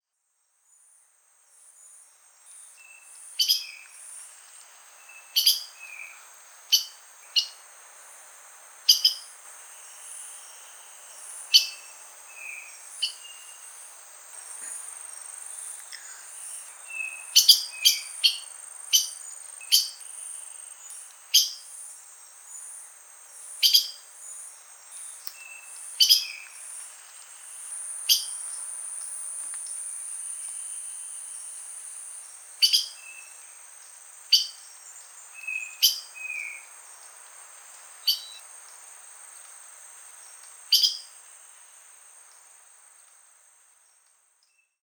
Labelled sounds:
Blue-black Grosbeak (Cyanoloxia cyanoides)
- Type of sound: song
- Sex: male
- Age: adult
- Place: Parque Nacional Natural Utría, Choco, Colombia
- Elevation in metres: 10
- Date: 2018-10-19 09:36